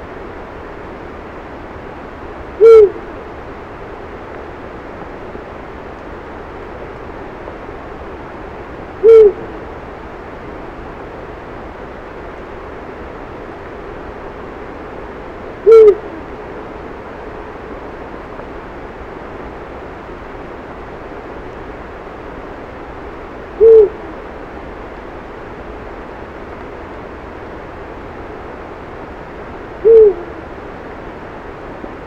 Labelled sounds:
Eurasian Eagle-Owl (Bubo bubo)